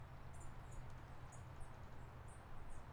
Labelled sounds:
Dark-eyed Junco (Junco hyemalis)
- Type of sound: flight call
- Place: Dr. R. J. Allan Hogg Rotary Park (near White Rock), Metro Vancouver, British Columbia, Canada
- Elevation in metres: 90
- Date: 2023-02-06 08:30